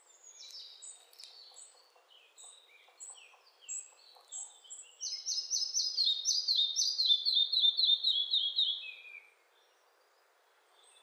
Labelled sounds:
Red-breasted Flycatcher (Ficedula parva)